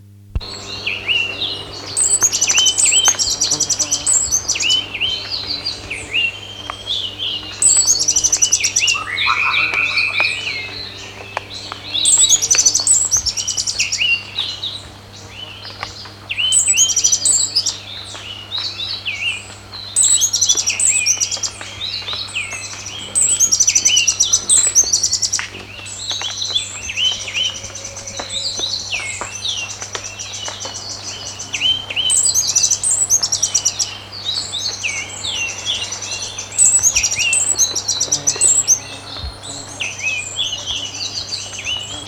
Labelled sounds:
Andean Emerald (Uranomitra franciae)
- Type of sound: song
- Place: Mindo Lindo, Pichincha, Ecuador
- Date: 2002-10-18 06:00
- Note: Perch height 10 m. Distance to mike: 15 m. songs by two males at a lek. Habitat: Montane forest (>1000 m asl). Ref: EC06B230